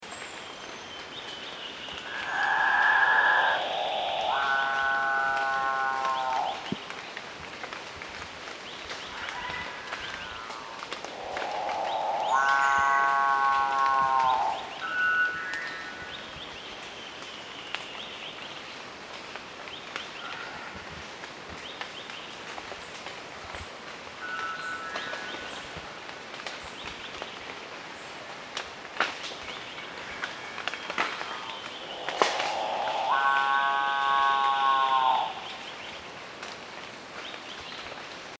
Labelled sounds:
Capuchinbird (Perissocephalus tricolor)
- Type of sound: song
- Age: adult
- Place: Uiramutã, State of Roraima, Brazil
- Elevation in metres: 1600
- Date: 2019-12-15 07:00